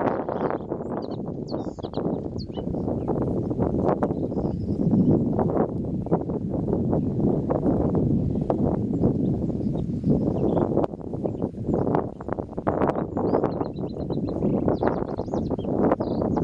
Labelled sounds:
Bluethroat (Luscinia svecica)
- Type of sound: song